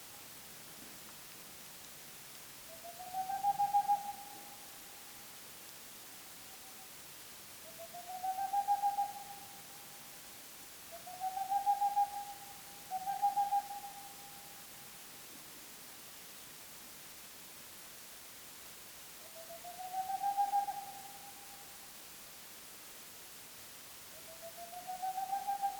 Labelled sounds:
Boreal Owl (Aegolius funereus)